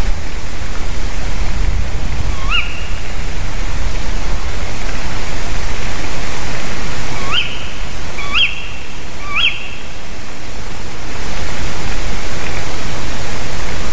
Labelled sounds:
Tawny Owl (Strix aluco)
- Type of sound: call